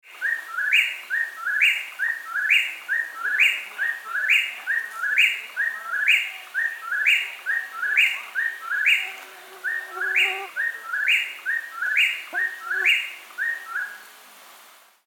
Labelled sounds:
Eastern Whip-poor-will (Antrostomus vociferus)
- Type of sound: song
- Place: Cedar Creek Ecosystem Science Reserve, Anoka, Minnesota, United States
- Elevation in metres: 280
- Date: 2012-06-08 21:30
- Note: Natural vocalization from unseen bird just after dark. Singing from a wooded area bordering a wet meadow. ID based on voice and location. Recorded with internal microphone